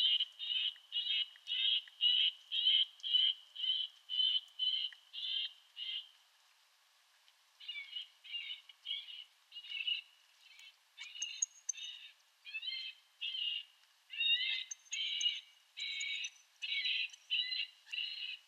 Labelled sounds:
Loggerhead Shrike (Lanius ludovicianus)